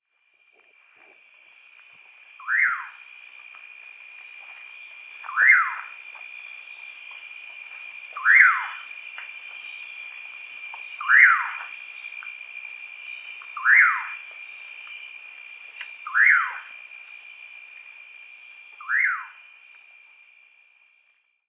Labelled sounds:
Pauraque (Nyctidromus albicollis)
- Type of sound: song
- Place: Wild Sumaco, Napo, Ecuador
- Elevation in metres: 1500
- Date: 2021-09-21 06:30